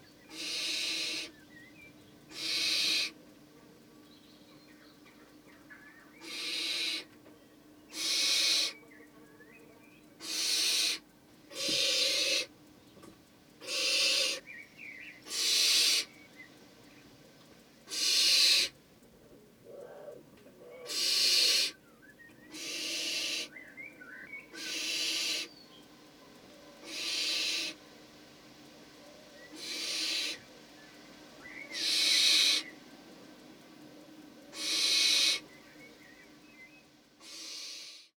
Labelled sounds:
Western Barn Owl (Tyto alba)
- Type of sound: begging call